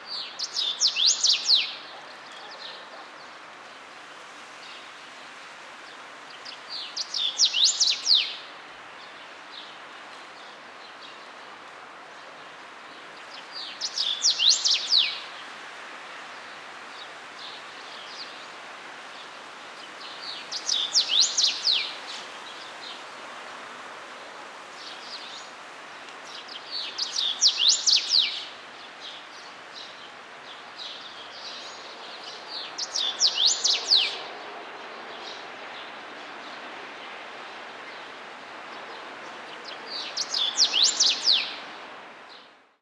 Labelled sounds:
House Bunting (Emberiza sahari)
- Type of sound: song